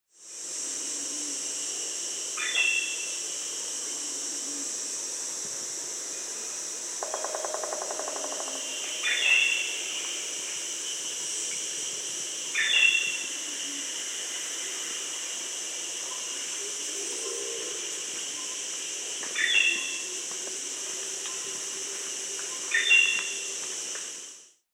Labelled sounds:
Andaman Woodpecker (Dryocopus hodgei)
- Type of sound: call
- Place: Kalatang, South Andaman County, Andaman and Nicobar Islands, India
- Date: 2017-04-22 7:30
- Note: Call and drumming